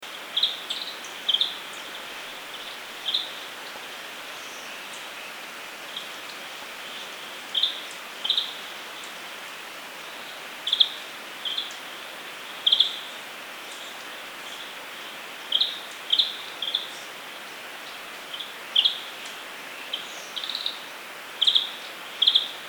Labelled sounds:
Long-tailed Silky-flycatcher (Ptiliogonys caudatus)
- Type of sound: call
- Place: Miriam's Quetzals, Copey, Dota, Provincia de Cartago, Costa Rica
- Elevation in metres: 2700
- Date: 2016-12-15 13:52